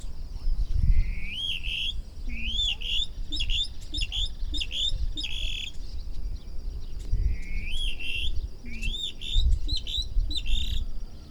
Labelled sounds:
Plumbeous Rail (Pardirallus sanguinolentus)
- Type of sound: call
- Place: Wetland along the Iguaçu River - Curitiba - Paraná, Brazil
- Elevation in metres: 900
- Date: 2012-10-28 08:00